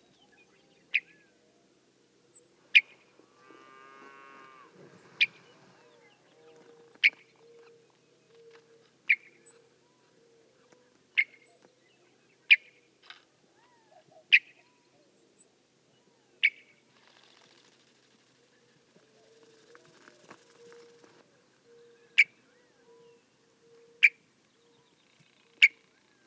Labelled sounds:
Western Meadowlark (Sturnella neglecta)